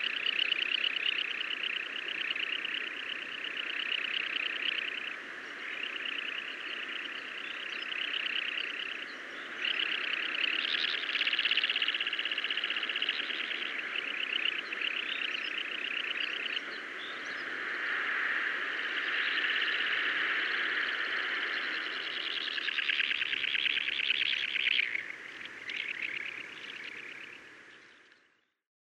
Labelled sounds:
Semipalmated Sandpiper (Calidris pusilla)
- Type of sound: song